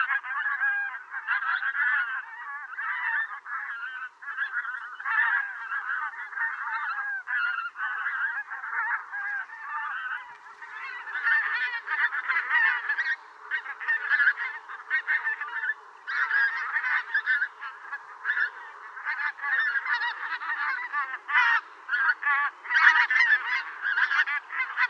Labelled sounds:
Pink-footed Goose (Anser brachyrhynchus)
- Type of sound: call